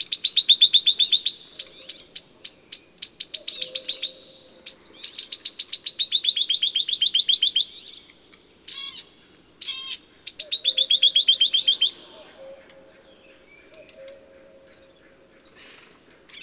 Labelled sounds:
Western Rock Nuthatch (Sitta neumayer)